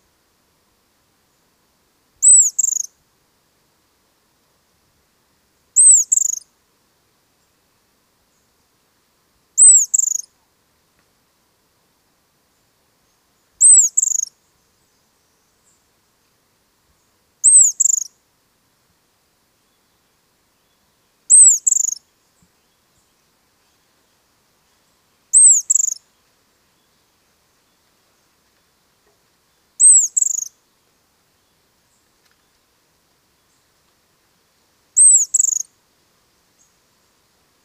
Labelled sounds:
Ashy-headed Tyrannulet (Phyllomyias cinereiceps)
- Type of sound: song